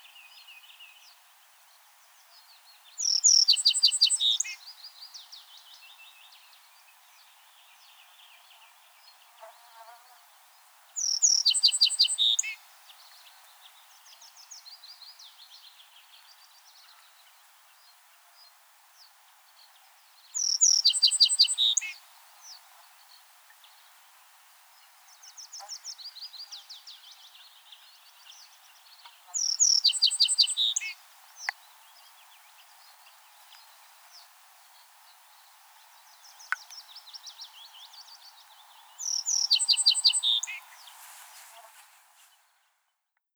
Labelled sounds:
Little Bunting (Emberiza pusilla)
- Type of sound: song